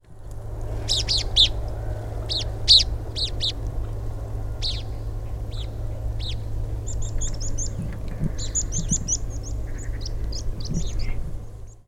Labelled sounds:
Richard's Pipit (Anthus richardi)
- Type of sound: flight call
- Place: Saint-Étienne-d'Orthe, Landes, Nouvelle-Aquitaine, France
- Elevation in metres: 0
- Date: 2020-11-19 17:00